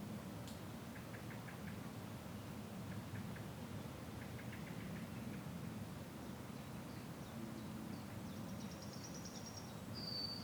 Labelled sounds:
Yellowhammer (Emberiza citrinella)